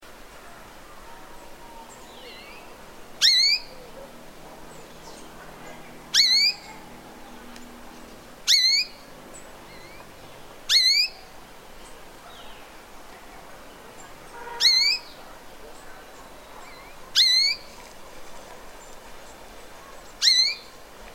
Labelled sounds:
Pink-browed Rosefinch (Carpodacus rodochroa)
- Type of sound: call
- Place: Sarahan, Shimla, Himachal Pradesh, India
- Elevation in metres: 2200
- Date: 2016-11-01 18:00